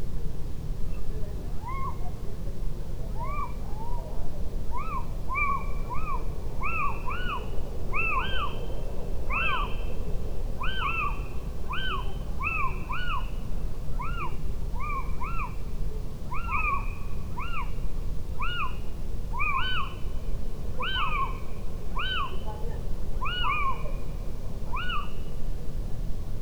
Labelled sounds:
Little Owl (Athene noctua)
- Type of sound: call